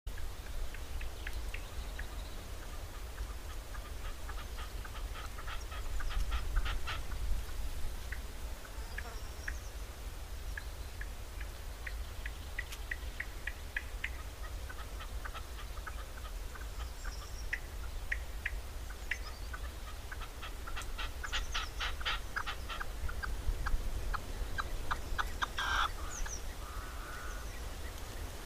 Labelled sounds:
Red-legged Partridge (Alectoris rufa)
- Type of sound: call, song
- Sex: male
- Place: cerca del pantano de la minilla, sevilla, andalucía, Spain
- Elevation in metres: 170
- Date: 2017-06-08
- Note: el hábitat consiste en un bosque mediterráneo abierto de encinas y alcornoques, con matorral de jara y algunas otras especies. Varios machos defendiendo sus territorios